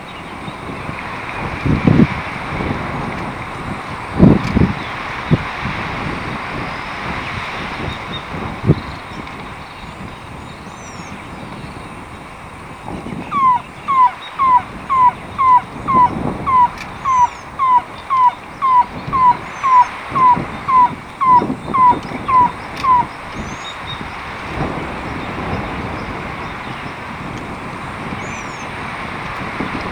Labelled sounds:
Dwarf Cuckoo (Coccycua pumila)